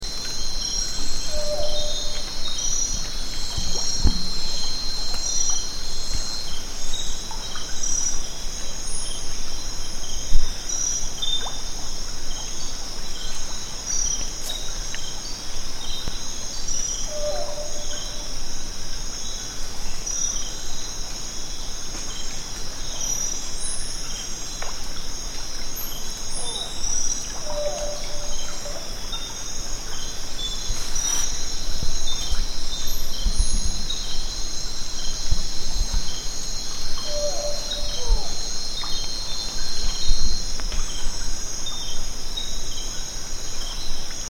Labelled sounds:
Zigzag Heron (Zebrilus undulatus)
- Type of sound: song
- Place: Paragominas, PA, Brazil, Bacia 342
- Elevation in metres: 342
- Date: 2010-11-16 04:50
- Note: by river in primary forest (logged)